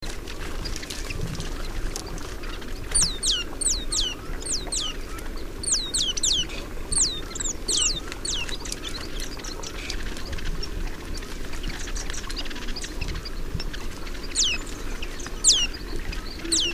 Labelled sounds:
Manipur Fulvetta (Fulvetta manipurensis)
- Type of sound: call
- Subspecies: manipurensis
- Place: Mayodia Pass, Arunachal Pradesh, India
- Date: 2006-03-18